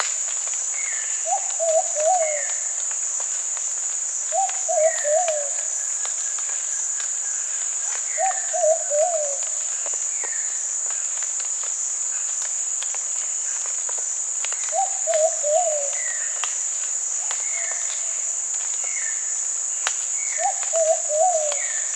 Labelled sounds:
Plumbeous Pigeon (Patagioenas plumbea)
- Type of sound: song
- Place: Reserva Natural Palmarí, Rio Javarí, AM, Brazil
- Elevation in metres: 80
- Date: 2018-10-01 08:30